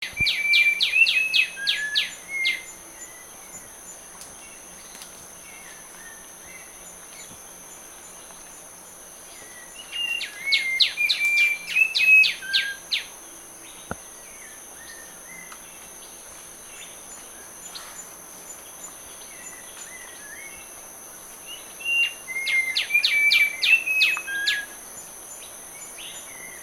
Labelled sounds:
Sooty-capped Babbler (Malacopteron affine)
- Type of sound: duet, song
- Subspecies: affine
- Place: Taman Negara, Pahang, Malaysia
- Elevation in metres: 100
- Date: 2010-03-16 10:00